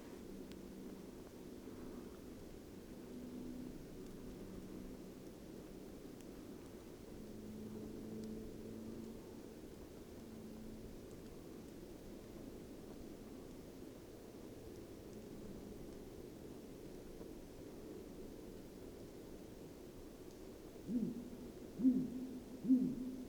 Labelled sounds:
Great Grey Owl (Strix nebulosa)
- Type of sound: song